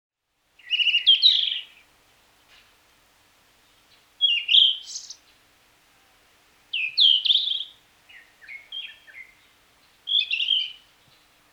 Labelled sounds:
Yellow-rumped Flycatcher (Ficedula zanthopygia)
- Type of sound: song
- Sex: male
- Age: adult
- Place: Beijing Botanical Garden, Beijing, Beijing Shi, China
- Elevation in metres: 110
- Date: 2020-05-26 14:00